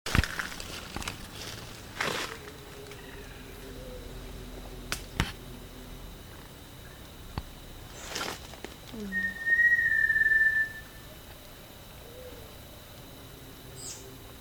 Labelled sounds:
Little Tinamou (Crypturellus soui)
- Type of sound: song
- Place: Tibacuy, Cuchilla del Quinini, Cundinamarca, Colombia
- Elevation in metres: 1500
- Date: 2011-08-15 08:00